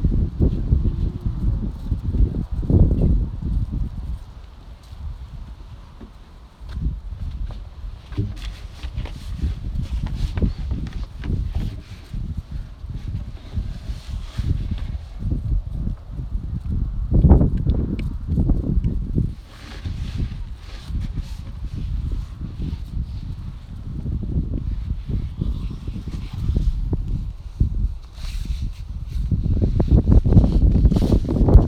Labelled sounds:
Common Chiffchaff (Phylloscopus collybita)
- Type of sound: call